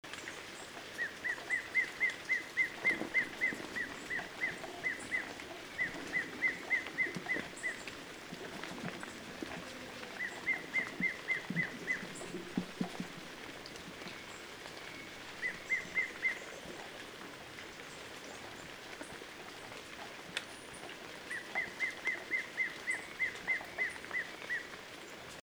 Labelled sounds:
Smoky Bush Tyrant (Myiotheretes fumigatus)
- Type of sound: song
- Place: Bosque Paja Blanca, Chotas, Cajamarca, Peru
- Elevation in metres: 3000
- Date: 2008-07-08 7:25